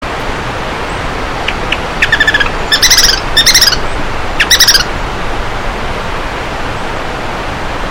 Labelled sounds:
Ruddy Tody-Flycatcher (Poecilotriccus russatus)
- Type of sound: alarm call
- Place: Acampamento base do Monte Roraima, Venezuela
- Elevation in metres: 1900
- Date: 2014-12-15 09:30